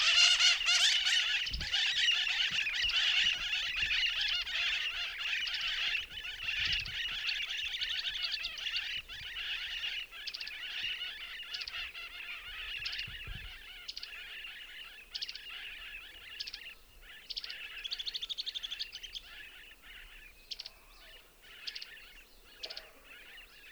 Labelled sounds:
Scarlet-fronted Parakeet (Psittacara wagleri)
- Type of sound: song